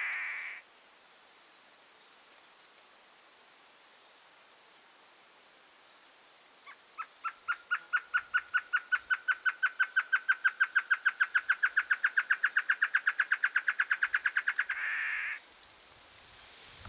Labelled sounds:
Great Antshrike (Taraba major)
- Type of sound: song